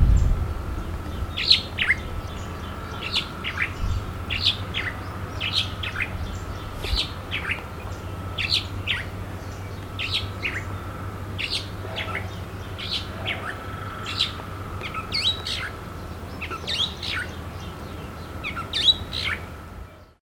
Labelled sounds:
San Cristobal Mockingbird (Mimus melanotis)
- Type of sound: song